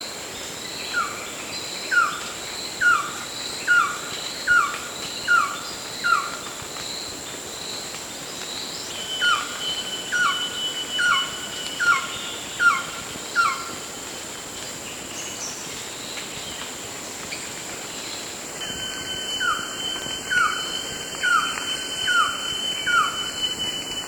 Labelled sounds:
Red-naped Trogon (Harpactes kasumba)
- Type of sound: song
- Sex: male
- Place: Sandakan District (near Sandakan), Bahagian Sandakan, Sabah, Malaysia
- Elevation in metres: 40
- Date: 1982-12-31 09:15
- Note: In selectively logged forest close to the mangroves of Sepilok Laut